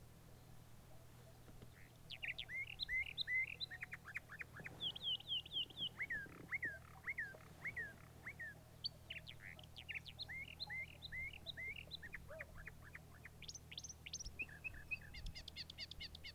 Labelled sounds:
Eastern Orphean Warbler (Curruca crassirostris)
- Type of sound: song
- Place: Maden Yolu, Yahyalı, Turkey
- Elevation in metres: 2700
- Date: 2016-05-28 08:00
- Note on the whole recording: No modification on the recording